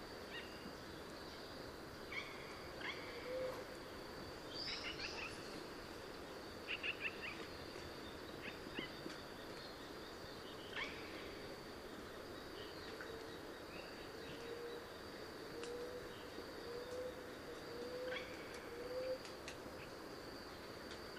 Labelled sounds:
New Caledonian Parakeet (Cyanoramphus saisseti)
- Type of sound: call